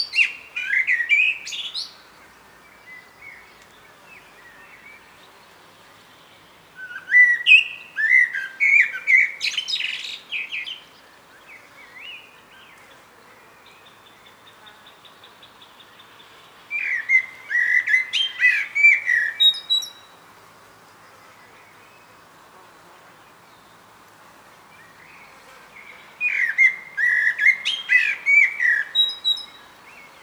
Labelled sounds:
Common Blackbird (Turdus merula)
- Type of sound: song